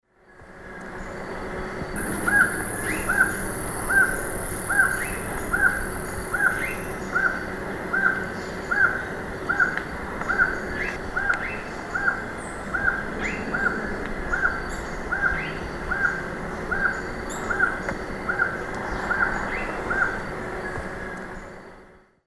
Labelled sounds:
Chestnut-tipped Toucanet (Aulacorhynchus derbianus)
- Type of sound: song
- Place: Napo: km 11.6 Narupa-Loreto road, Ecuador
- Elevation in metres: 1275